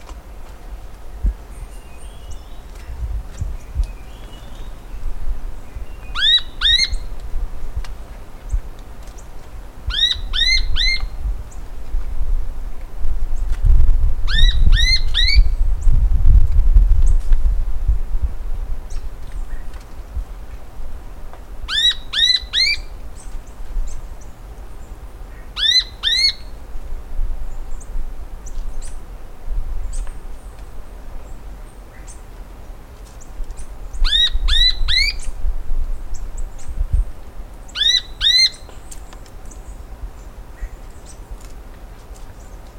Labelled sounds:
Rufous Spinetail (Synallaxis unirufa)
- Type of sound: song